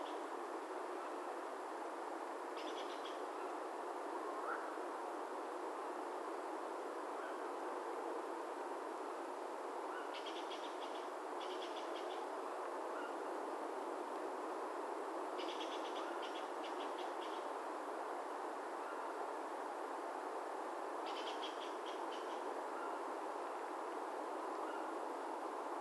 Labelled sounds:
Tawny Owl (Strix aluco)
- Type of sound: call